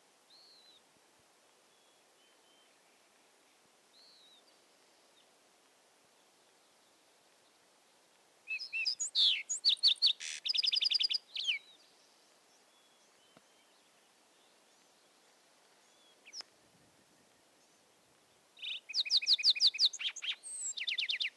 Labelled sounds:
Lark Sparrow (Chondestes grammacus)
- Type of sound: song